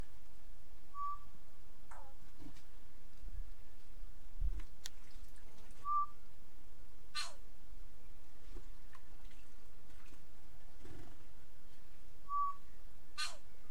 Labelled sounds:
New Zealand Bellbird (Anthornis melanura)
- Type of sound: song
- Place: Otaki, Marlborough District, Marlborough, New Zealand
- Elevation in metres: 20
- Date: 2015-10-20 18:00